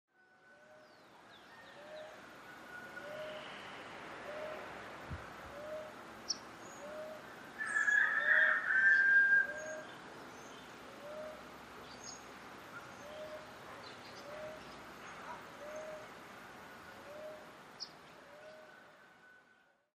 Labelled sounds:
Common Ground Dove (Columbina passerina)
- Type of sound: song
- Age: adult
- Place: Atahualpa (Chisalata) (near Ambato), Ambato Canton, Tungurahua, Ecuador
- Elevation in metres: 2600
- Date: 2022-01-10 16:00